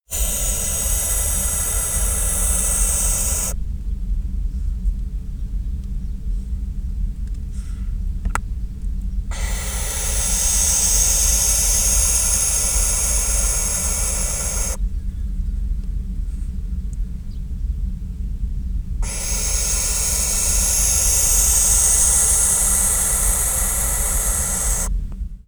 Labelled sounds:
Western Barn Owl (Tyto alba)
- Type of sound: alarm call
- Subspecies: guttata
- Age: nestling
- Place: Gemeinde Frauenkirchen (near Frauenkirchen), Neusiedl am See, Burgenland, Austria
- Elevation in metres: 120
- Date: 2020-06-17 16:00
- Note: Nestling hissing during nest box control